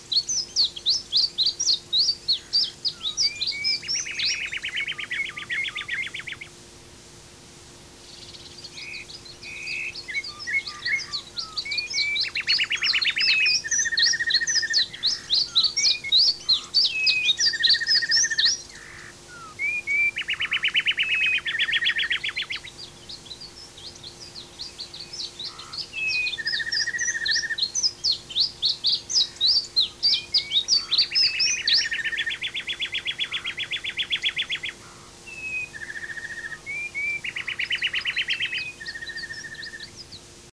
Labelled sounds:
Peruvian Wren (Cinnycerthia peruana)
- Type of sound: song and calls of group